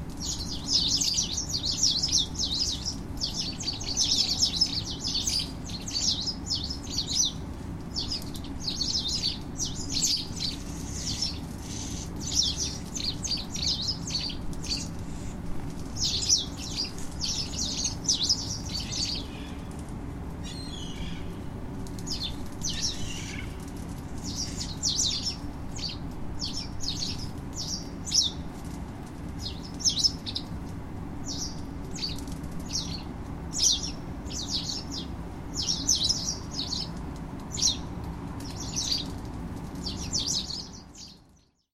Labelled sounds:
White Wagtail (Motacilla alba)
- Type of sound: call